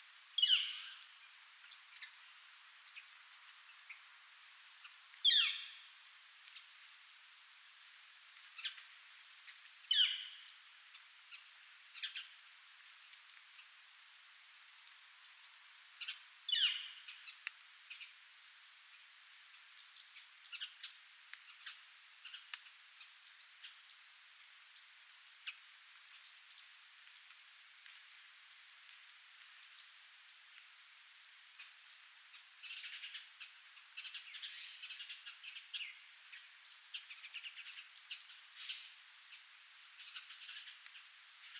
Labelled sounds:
Western Bluebird (Sialia mexicana)
- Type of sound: call